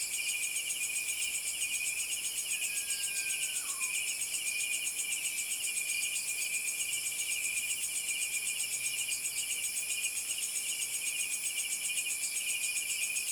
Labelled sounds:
Palawan Frogmouth (Batrachostomus chaseni)